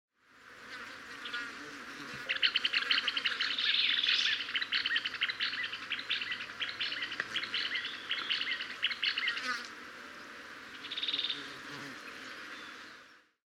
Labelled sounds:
Greater Wagtail-Tyrant (Stigmatura budytoides)
- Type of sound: duet
- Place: 20 km west of Taco Pozo, Salta, Argentina
- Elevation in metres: 20
- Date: 2013-10-21 18:00